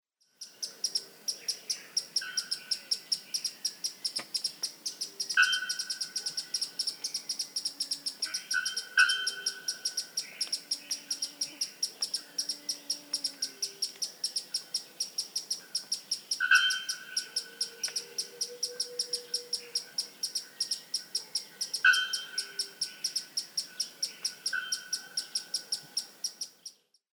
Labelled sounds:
Violet-capped Woodnymph (Thalurania glaucopis)
- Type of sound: alarm call
- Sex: male
- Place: Reserva Guainumbi, São Luiz do Paraitinga, São Paulo, Brazil
- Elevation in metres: 1000
- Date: 2011-01-05 08:00